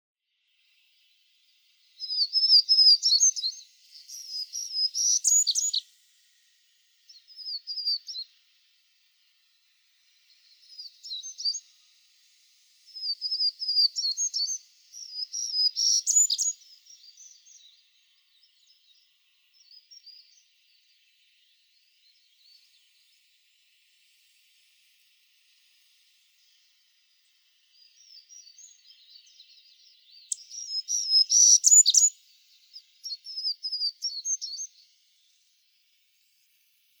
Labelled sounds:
Townsend's Warbler (Setophaga townsendi)
- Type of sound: call, song
- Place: Greenwood Cemetery, San Diego, California, United States
- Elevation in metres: 50
- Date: 2013-04-11 09:46
- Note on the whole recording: called once, in pine tree, heavily filtered nearby trafic